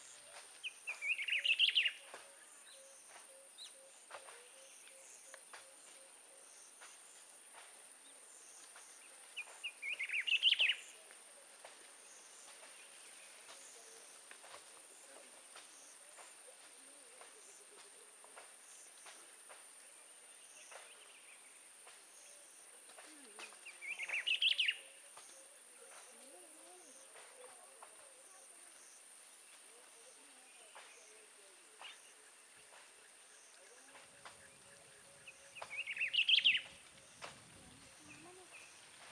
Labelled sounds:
Whistling Cisticola (Cisticola lateralis)
- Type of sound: call
- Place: Abrafo Forest, Ghana
- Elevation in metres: 170
- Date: 2023-01-01 07:00